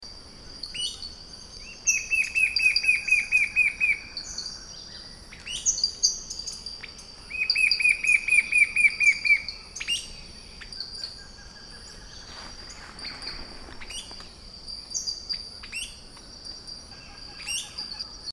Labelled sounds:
Fringe-backed Fire-eye (Pyriglena atra)
- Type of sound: call, song
- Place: Santa Luzia do Itanhy, Brazil
- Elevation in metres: 80
- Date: 2011-10-14 05:22